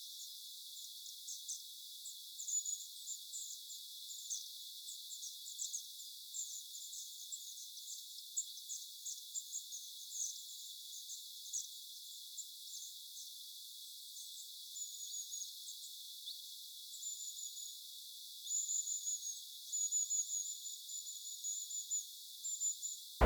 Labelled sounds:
Long-tailed Tit (Aegithalos caudatus)
- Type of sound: call